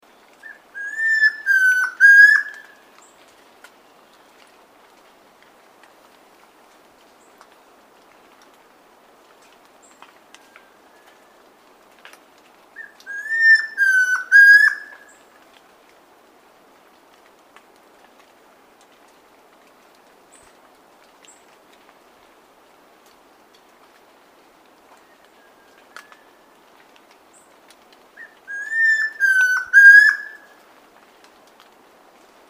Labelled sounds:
Chestnut-crowned Antpitta (Grallaria ruficapilla)
- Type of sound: song
- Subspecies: nigrolineata
- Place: Pico Humboldt Trail, Mérida, Venezuela
- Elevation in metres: 2500
- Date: 2009-02-08